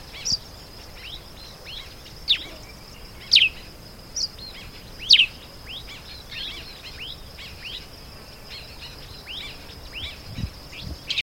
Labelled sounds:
Kenya Sparrow (Passer rufocinctus)
- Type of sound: call